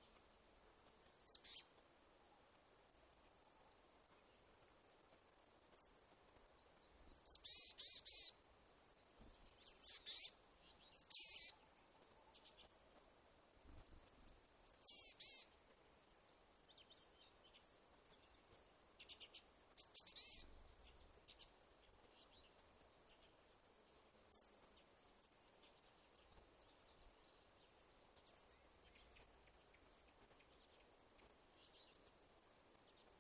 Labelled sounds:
Boreal Chickadee (Poecile hudsonicus)
- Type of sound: call